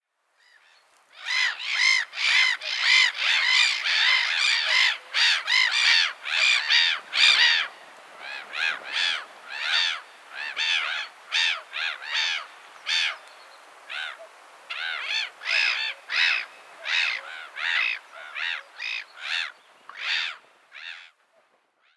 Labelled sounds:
Black-headed Gull (Chroicocephalus ridibundus)
- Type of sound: alarm call
- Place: Storsjödeltat, Ljungdalen Jämtland, Sweden
- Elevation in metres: 550
- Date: 2015-06-02 14:00